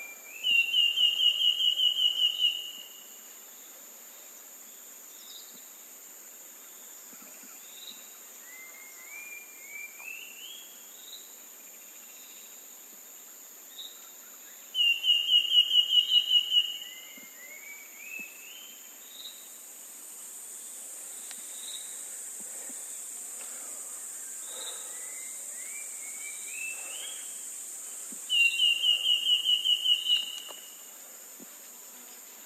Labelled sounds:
Yellow-throated Cuckoo (Chrysococcyx flavigularis)